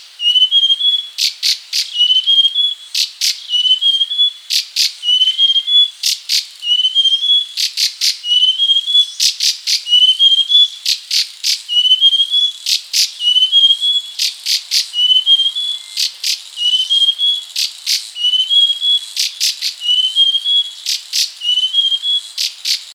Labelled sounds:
Large Niltava (Niltava grandis)
- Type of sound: song